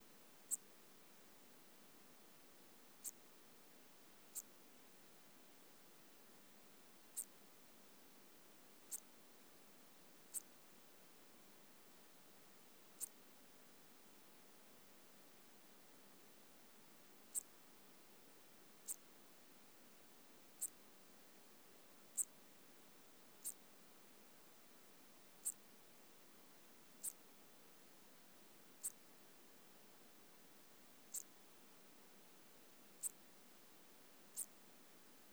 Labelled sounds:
Schmidt's Marbled Bush-cricket (Eupholidoptera schmidti)
- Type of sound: calling song
- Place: Apennin, Londa – Stia, Pgio. Jaggio Londa, Italy
- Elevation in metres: 900
- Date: 1991-08-14